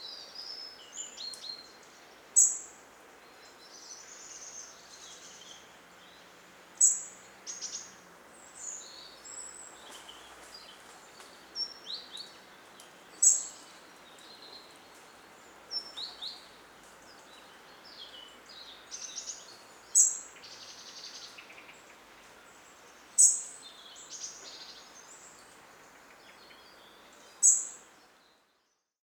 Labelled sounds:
European Robin (Erithacus rubecula)
- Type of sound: call